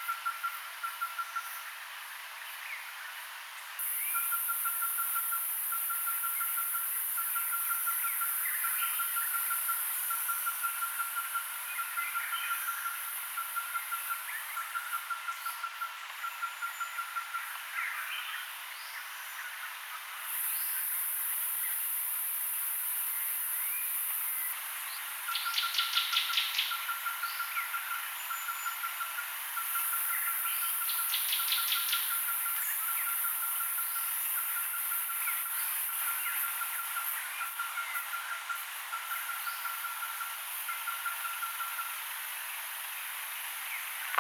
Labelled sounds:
Yellow-throated Tinkerbird (Pogoniulus subsulphureus)
- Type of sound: song